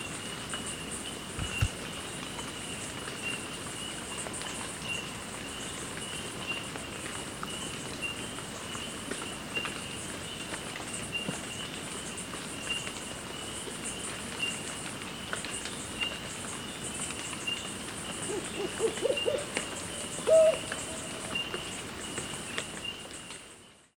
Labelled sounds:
Rufous-banded Owl (Strix albitarsis)
- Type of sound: song